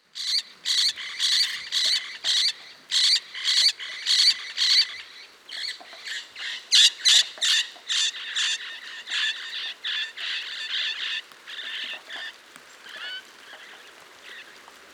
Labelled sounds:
Red-billed Parrot (Pionus sordidus)
- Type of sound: flight call
- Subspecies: corallinus
- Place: El Afluente, Rioja, San Martín, Peru
- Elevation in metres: 1400
- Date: 2022-11-14 10:00